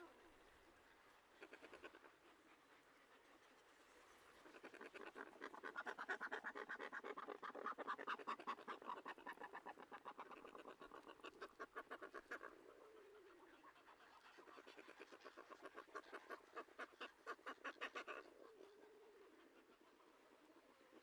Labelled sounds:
Antarctic Petrel (Thalassoica antarctica)